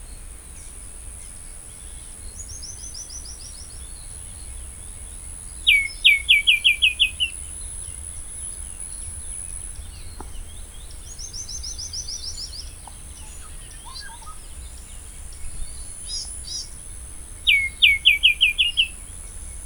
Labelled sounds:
White-winged Becard (Pachyramphus polychopterus)
- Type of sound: song